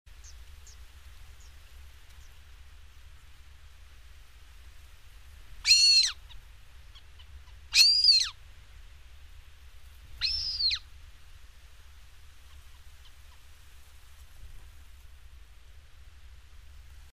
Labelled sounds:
Montagu's Harrier (Circus pygargus)
- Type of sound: call
- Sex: female, male
- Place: Sierra Norte de Sevilla (near Gerena), Sevilla, Andalucía, Spain
- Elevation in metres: 60
- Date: 2017-04-06